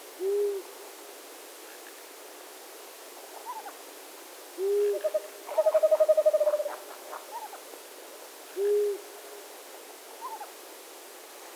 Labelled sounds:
Western Screech Owl (Megascops kennicottii)
- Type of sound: song